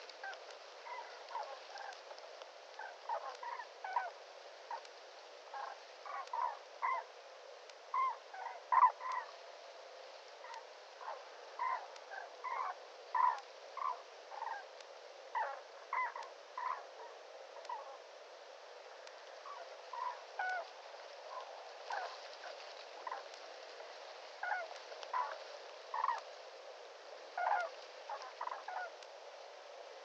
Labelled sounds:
Common Crane (Grus grus)
- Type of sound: flight call
- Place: Albussac, Corrèze, Nouvelle-Aquitaine, France
- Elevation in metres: 500
- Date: 2021-12-02 16:55